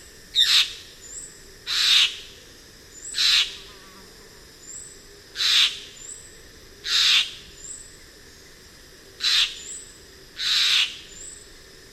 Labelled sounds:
Hair-crested Drongo (Dicrurus hottentottus)
- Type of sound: call